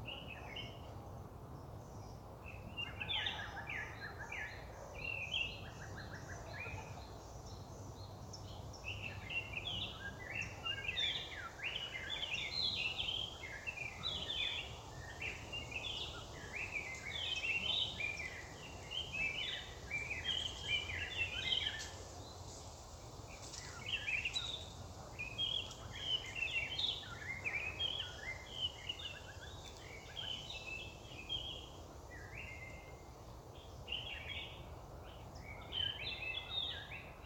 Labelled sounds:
Rüppell's Robin-Chat (Cossypha semirufa)
- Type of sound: song
- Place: Karura Forest, Nairobi, Kenya
- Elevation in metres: 1700
- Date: 2020-05-30 11:00
- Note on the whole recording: It seems as if there were two individuals